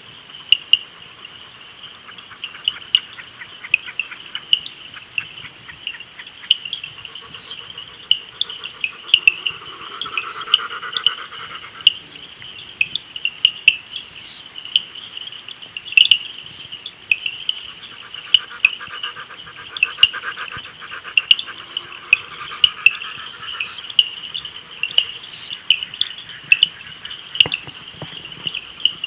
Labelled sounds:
Noble Snipe (Gallinago nobilis)